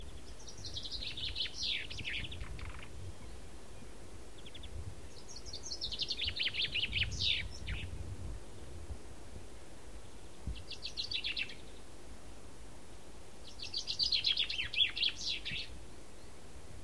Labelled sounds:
Common Chaffinch (Fringilla coelebs)
- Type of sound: song, plastic song
- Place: Straumsbukta, Norway
- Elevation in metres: 25
- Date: 2011-04-11 05:18
- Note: H4n BehringerC2 parabol stereo